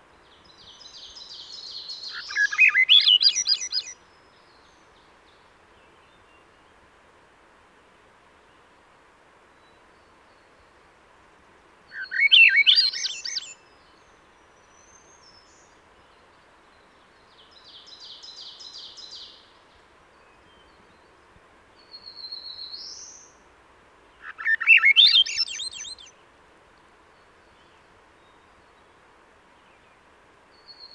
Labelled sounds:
Swainson's Thrush (Catharus ustulatus)
- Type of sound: song